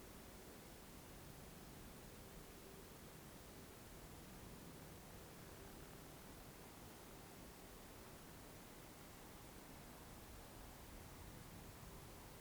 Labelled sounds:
European Nightjar (Caprimulgus europaeus)